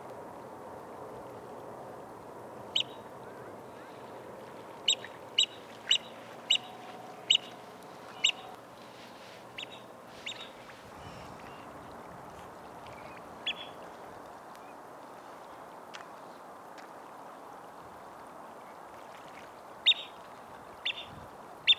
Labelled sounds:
Eurasian Oystercatcher (Haematopus ostralegus)
- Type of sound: call